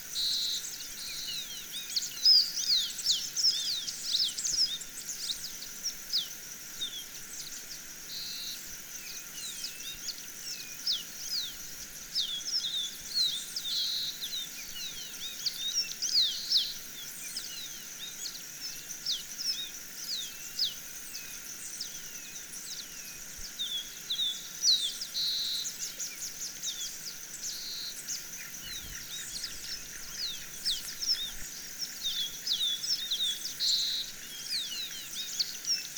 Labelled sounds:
Copper Seedeater (Sporophila bouvreuil)
- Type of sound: song